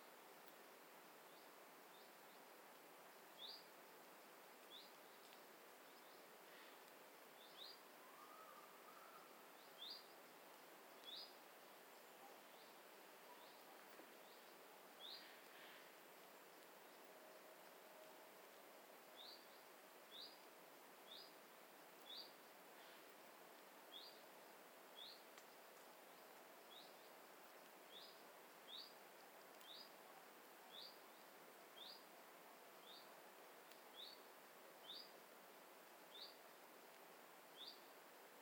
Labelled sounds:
Common Chiffchaff (Phylloscopus collybita)
- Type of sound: call